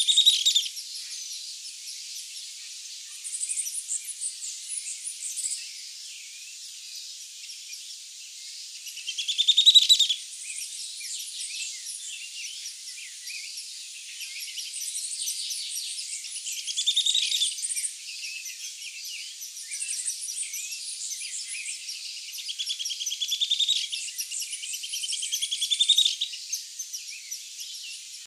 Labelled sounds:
Mouse-colored Tyrannulet (Phaeomyias murina)
- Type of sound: song